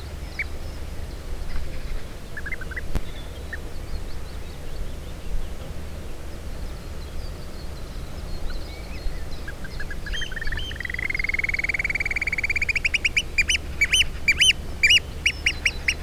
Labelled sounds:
Eurasian Oystercatcher (Haematopus ostralegus)